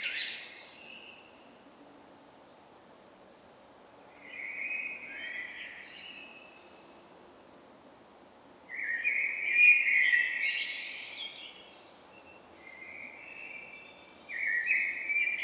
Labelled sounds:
Common Blackbird (Turdus merula)